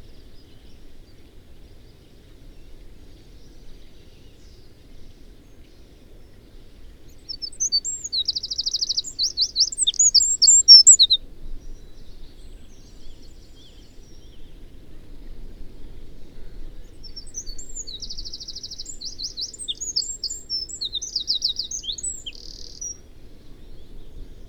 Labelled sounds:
Eurasian Wren (Troglodytes troglodytes)
- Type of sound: song